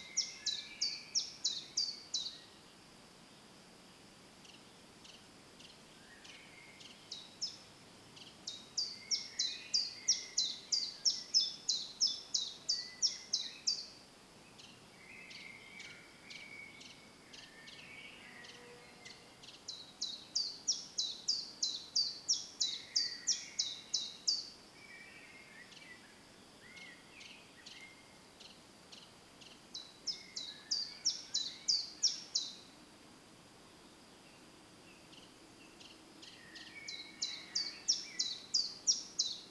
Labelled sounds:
Common Chiffchaff (Phylloscopus collybita)